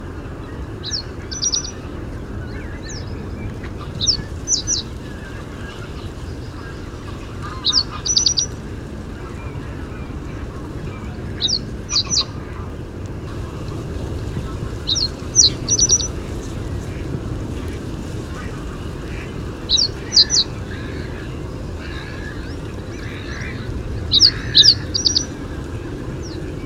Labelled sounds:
Common Reed Bunting (Emberiza schoeniclus)
- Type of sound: song
- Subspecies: schoeniclus
- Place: Zevenhoven, Nieuwkoop, Zuid-Holland, Netherlands
- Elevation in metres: 0
- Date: 2021-03-15 07:00